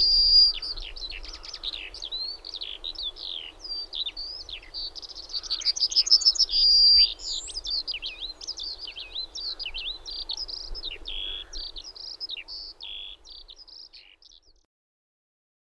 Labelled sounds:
Yellowhammer (Emberiza citrinella)
- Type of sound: song